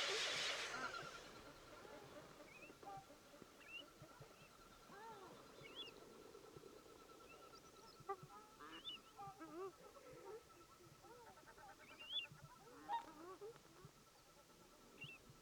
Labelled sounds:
Pacific Golden Plover (Pluvialis fulva)
- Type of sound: flight call